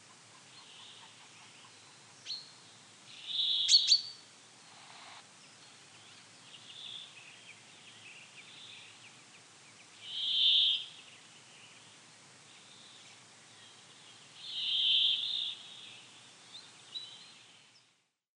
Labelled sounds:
Brambling (Fringilla montifringilla)
- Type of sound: song